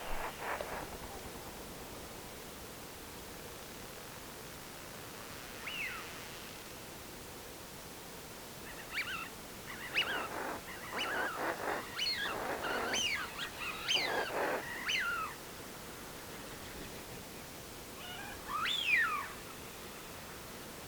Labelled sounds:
Eurasian Wigeon (Mareca penelope)
- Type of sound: song